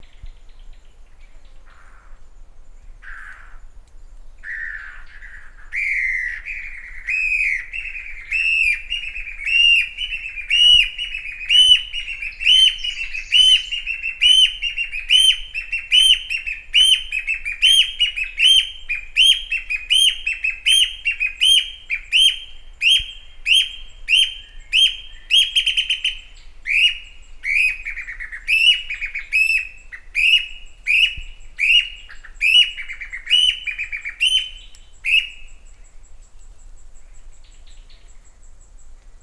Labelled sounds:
White-breasted Mesite (Mesitornis variegatus)
- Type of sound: duet, song
- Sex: female, male
- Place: Ampijoroa Station, Ankarafonsika NP, Mahajanga Prov., Madagascar
- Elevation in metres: 70
- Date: 2020-12-20 09:15